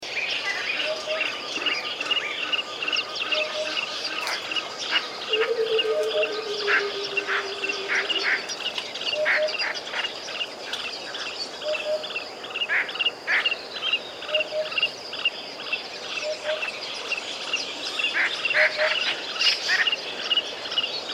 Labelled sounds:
African Skimmer (Rynchops flavirostris)
- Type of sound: call
- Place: Chiredzi, Masvingo Province, Zimbabwe
- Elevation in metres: 300
- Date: 2019-12-06 05:00